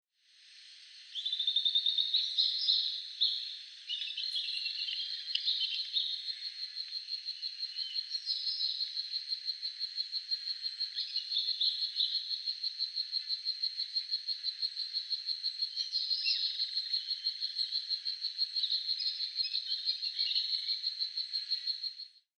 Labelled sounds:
White-ringed Flycatcher (Conopias albovittatus)
- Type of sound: call
- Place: La Selva biological station, Heredia, Costa Rica
- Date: 2010-03-14 08:40